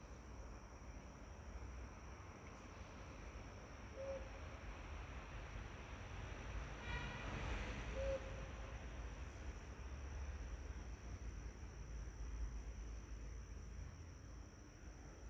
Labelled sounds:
Mottled Wood Owl (Strix ocellata)
- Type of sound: song
- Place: Anakkulam park (near Kannur), Kannur, Kerala, India
- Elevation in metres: 10
- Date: 2022-01-08 05:30